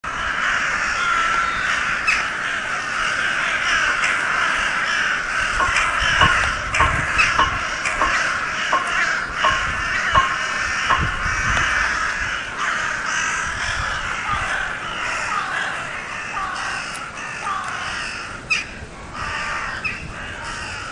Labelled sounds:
Hooded Crow (Corvus cornix)
- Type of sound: flock
- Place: Cherepovets, gorod Cherepovets, Vologodskaya oblast', Russian Federation
- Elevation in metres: 110
- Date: 2006-11-04 17:30